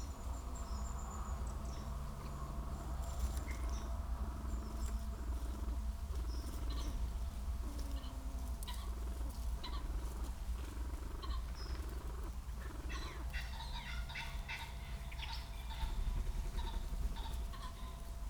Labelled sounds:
Common Pheasant (Phasianus colchicus)